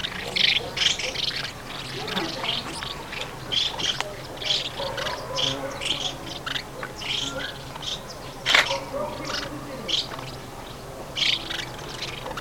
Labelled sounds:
Common House Martin (Delichon urbicum)